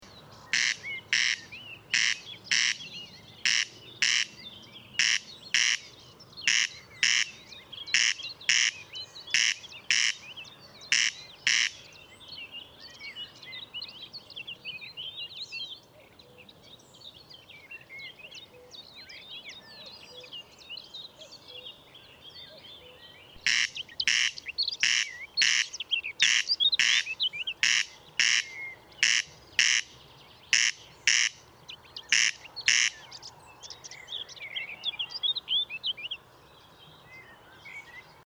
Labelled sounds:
Corn Crake (Crex crex)
- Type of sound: song
- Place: Garmisch-Partenkirchen (near Murnau am Staffelsee), Upper Bavaria, Bavaria, Germany
- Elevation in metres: 700
- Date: 2014-05-29 10:00